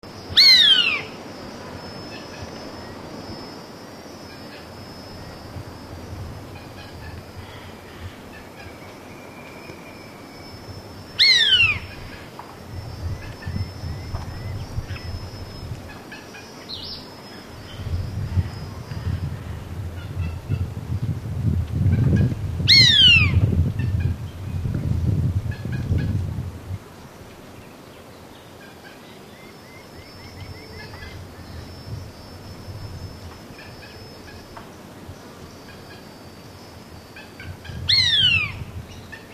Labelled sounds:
Crane Hawk (Geranospiza caerulescens)
- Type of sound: call
- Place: Curaçá, Bahia, Brazil
- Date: 1997-08-01